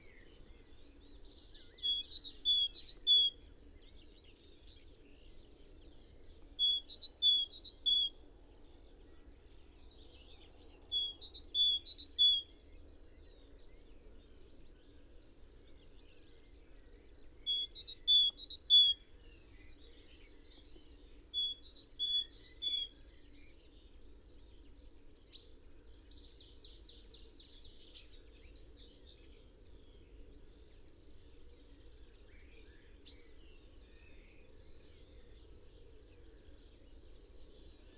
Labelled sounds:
Great Tit (Parus major)
- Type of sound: song
- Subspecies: newtoni
- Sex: male
- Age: adult
- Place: Ryedale District (near Helperthorpe), North Yorkshire, England, United Kingdom
- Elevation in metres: 80
- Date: 2023-05-10 05:22
- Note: Great tit song ... not edited ... background noise